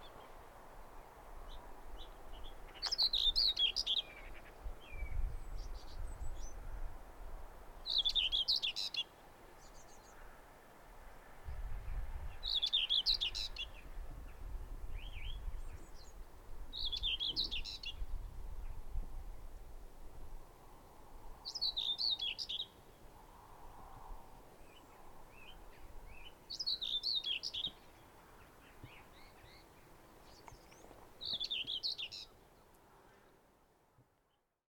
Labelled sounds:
Common Whitethroat (Curruca communis)
- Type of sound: song